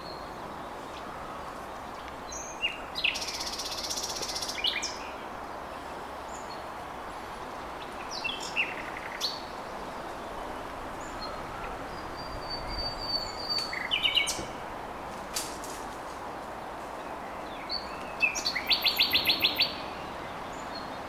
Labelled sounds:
Common Nightingale (Luscinia megarhynchos)
- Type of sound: song